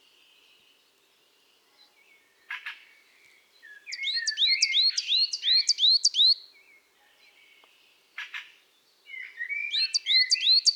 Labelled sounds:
Coal Tit (Periparus ater)
- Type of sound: song